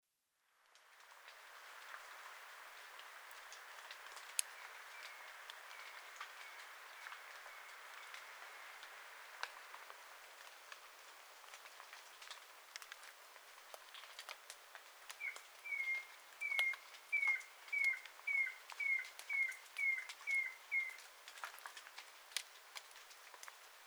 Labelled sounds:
Cajamarca Antpitta (Grallaria cajamarcae)
- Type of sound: call, song
- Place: Bosque Paja Blanca, Chota, Cajamarca, Peru
- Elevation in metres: 2900
- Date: 2008-08-09 10:14
- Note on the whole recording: First call poor quality, just to show it was there. Clear phrases at 0:15, 0:26, 0:39, 0:51